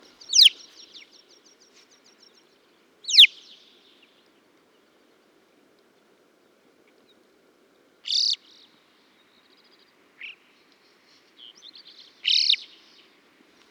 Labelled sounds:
Alpine Chough (Pyrrhocorax graculus)
- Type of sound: call, flight call, pure calls, rolled call
- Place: Le Reposoir, Haute-Savoie, Auvergne-Rhône-Alpes, France
- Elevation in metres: 2100
- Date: 2020-06-08 7:00